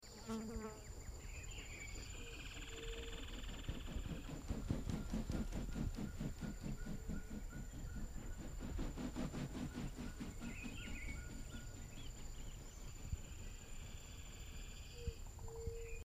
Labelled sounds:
Muscovy Duck (Cairina moschata)
- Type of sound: wingbeats
- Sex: female, male
- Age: adult
- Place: Barba Azul Nature Reserve, Beni, Bolivia
- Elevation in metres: 150
- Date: 2021-11-15 06:47
- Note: two birds in flight, one a short way behind the other; audible wingbeats only